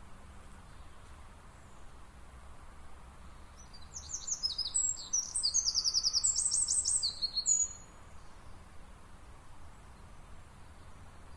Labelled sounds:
Eurasian Wren (Troglodytes troglodytes)
- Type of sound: song